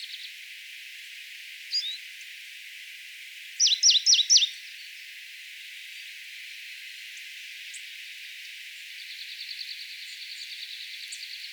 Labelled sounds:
Dusky Warbler (Phylloscopus fuscatus)
- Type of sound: song